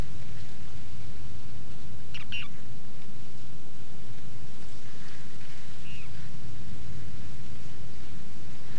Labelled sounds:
Ruddy Turnstone (Arenaria interpres)
- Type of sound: nocturnal flight call
- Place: Carne, Wexford, County Wexford, Ireland
- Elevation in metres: 0
- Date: 2022-07-02 02:00